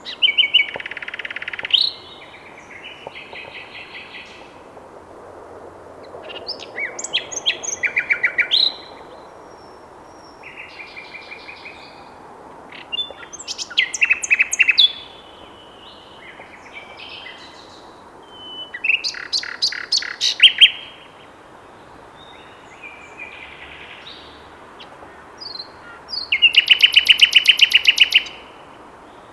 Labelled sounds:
Common Nightingale (Luscinia megarhynchos)
- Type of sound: song